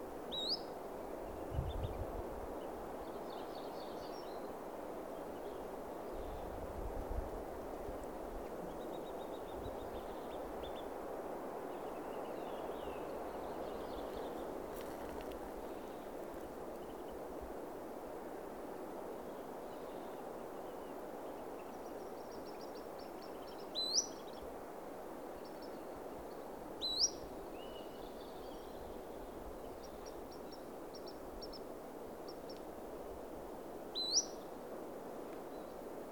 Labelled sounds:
Pacific-slope Flycatcher (Empidonax difficilis)
- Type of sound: song